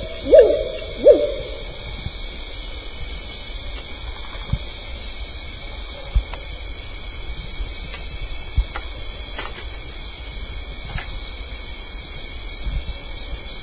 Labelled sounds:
Mottled Owl (Strix virgata)
- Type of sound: song